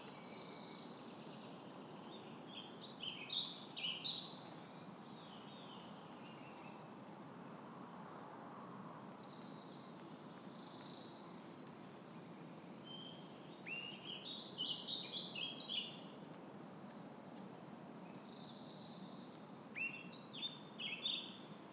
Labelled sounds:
Northern Parula (Setophaga americana)
- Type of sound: song
- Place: Orick, Humboldt County, California, United States
- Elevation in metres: 10
- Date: 2015-06-09 07:35